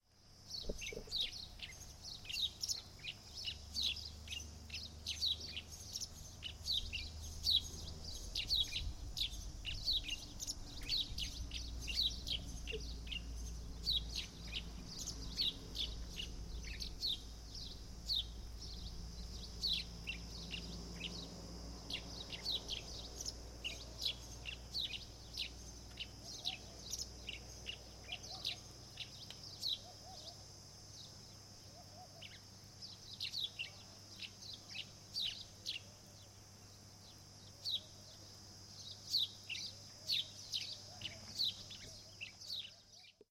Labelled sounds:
Yellow-throated Sparrow (Gymnoris xanthocollis)
- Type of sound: song
- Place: Kalba plain, United Arab Emirates
- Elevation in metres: 10
- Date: 2015-05-08 13:30
- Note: Singing bird singing strongly for some minutes from roof of pen on edge of animal enclosure. Very close to habitation